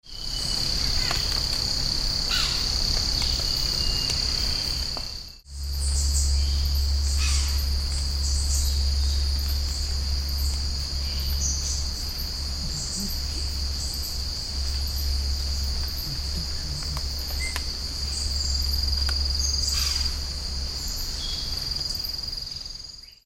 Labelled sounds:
Long-billed Honeyeater (Melilestes megarhynchus)
- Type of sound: call
- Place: Carrington Headwaters, Western Province, Papua New Guinea
- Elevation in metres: 920
- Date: 2008-02-21 7:30